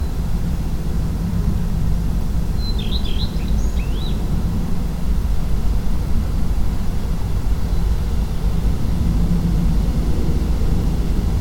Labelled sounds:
Common Redstart (Phoenicurus phoenicurus)
- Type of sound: song
- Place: Dziki Park Angielski na Gocławiu (near Warszawa), Warszawa, Mazowieckie, Poland
- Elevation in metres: 80
- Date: 2021-05-13 02:30